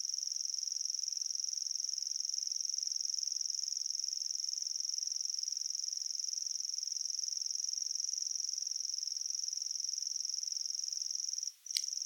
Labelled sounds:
Common Grasshopper Warbler (Locustella naevia)
- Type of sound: song